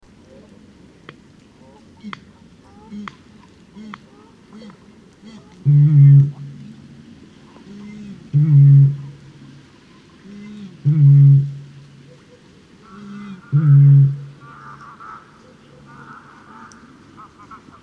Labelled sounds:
Eurasian Bittern (Botaurus stellaris)
- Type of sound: song
- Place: Ryholm, Västergötland, Sweden
- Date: 2009-04-27
- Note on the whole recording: note breath and billflab when he fill upp his bellow